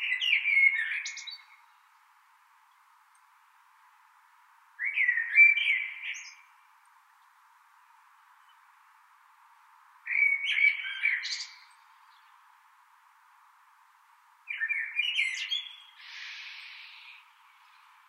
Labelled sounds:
Common Blackbird (Turdus merula)
- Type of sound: song